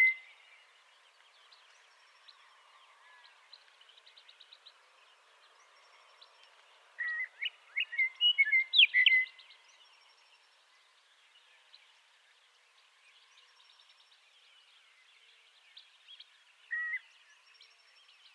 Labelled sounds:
Scott's Oriole (Icterus parisorum)
- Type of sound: dawn song